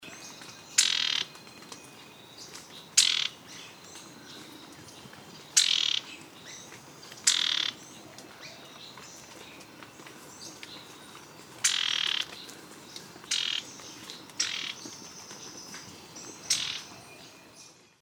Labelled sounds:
Bahia Spinetail (Synallaxis cinerea)
- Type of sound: call
- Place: Boa Nova, BA - wet forest, Brazil
- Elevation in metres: 825
- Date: 2002-07-23 06:21